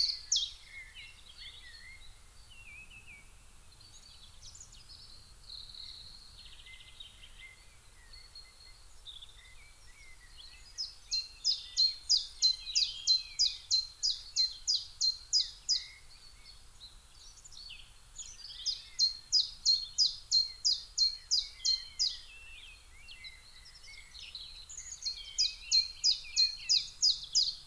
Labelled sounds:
Common Chiffchaff (Phylloscopus collybita)
- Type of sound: song